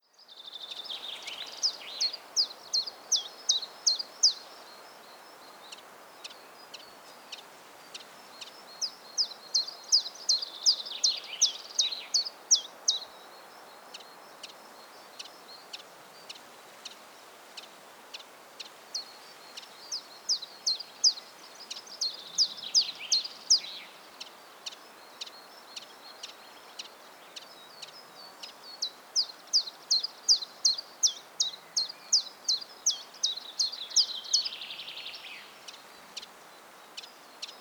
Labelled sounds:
Common Chiffchaff (Phylloscopus collybita)
- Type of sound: song
- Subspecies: collybita
- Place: Saint-Agnan-en-Vercors, Drôme, Rhône-Alpes, France
- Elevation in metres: 1500
- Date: 2015-06-19 19:30